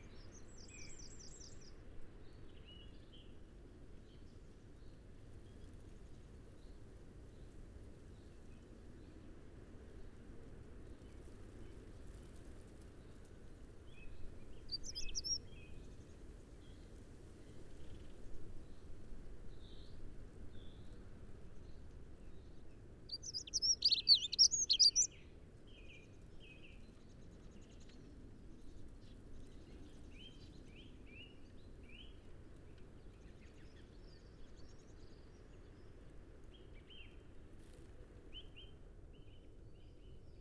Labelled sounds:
Dunnock (Prunella modularis)
- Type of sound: song